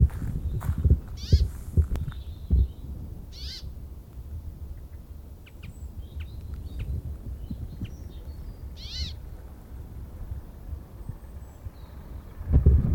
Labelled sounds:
Brambling (Fringilla montifringilla)
- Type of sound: call, flight call
- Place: Herdlevær, Øygarden, Hordaland, Norway
- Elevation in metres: 10
- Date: 2020-10-27 09:30
- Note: the nasal call as well as the soft "tep" call